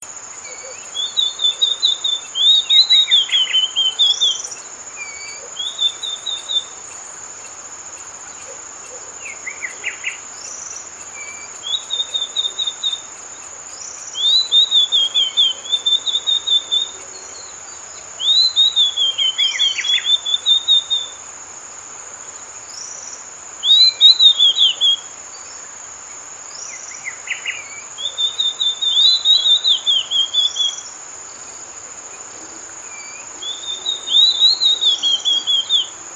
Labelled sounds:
Masked Gnatcatcher (Polioptila dumicola)
- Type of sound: song
- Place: Setor Samambaia, mata seca, perto da UFG-Agronomia, Goiânia-Goiás, Brazil
- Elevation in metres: 750
- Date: 2019-05-07 9:23